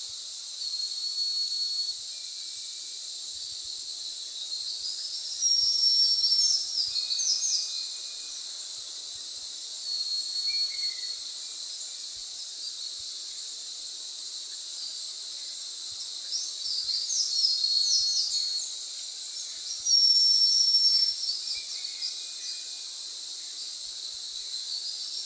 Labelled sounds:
Paramo Seedeater (Catamenia homochroa)
- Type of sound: song
- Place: RNA El Colibrí del Sol, Páramo de Frontino, Antioquia, Colombia
- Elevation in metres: 3150
- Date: 2011-02-07 08:00